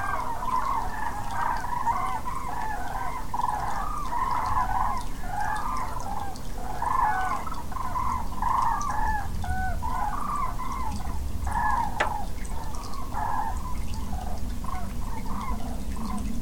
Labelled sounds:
Common Crane (Grus grus)